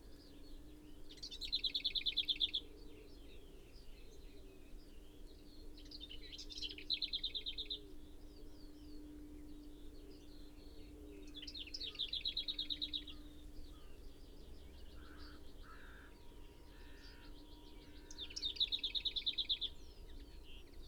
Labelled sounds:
Lesser Whitethroat (Curruca curruca)
- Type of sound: song